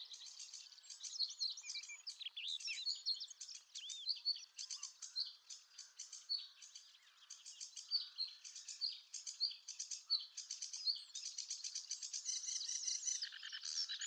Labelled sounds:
Sedge Warbler (Acrocephalus schoenobaenus)
- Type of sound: song